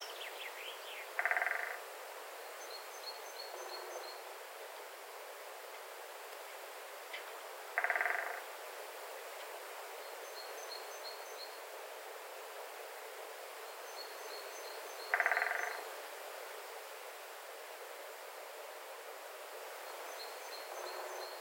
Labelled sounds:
Great Spotted Woodpecker (Dendrocopos major)
- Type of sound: drumming
- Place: Neuburg-Schrobenhausen (near Neuburg), Oberbayern, Bayern, Germany
- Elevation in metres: 380
- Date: 2015-03-26 08:30